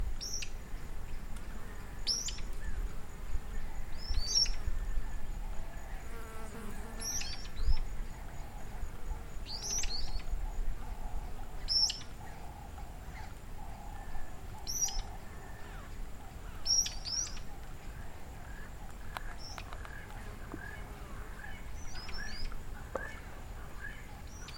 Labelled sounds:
Meyer's Parrot (Poicephalus meyeri)
- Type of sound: call
- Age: juvenile
- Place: Manyoni, Singida, Tanzania
- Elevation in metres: 1400
- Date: 2014-07-31 18:35
- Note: Calls of 2 juveniles still parents-depending